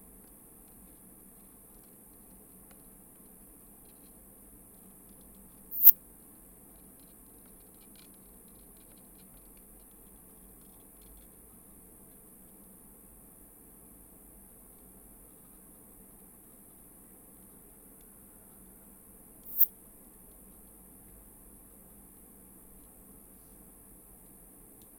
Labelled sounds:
Poecilimon affinis
- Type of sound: calling song